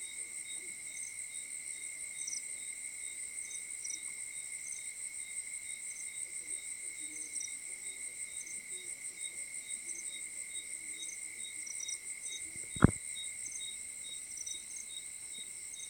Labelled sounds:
Greyish Eagle-Owl (Bubo cinerascens)
- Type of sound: song